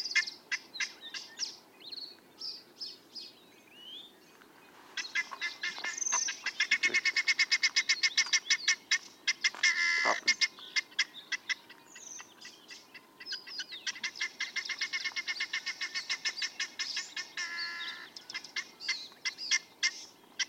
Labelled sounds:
Helmeted Guineafowl (Numida meleagris)
- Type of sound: call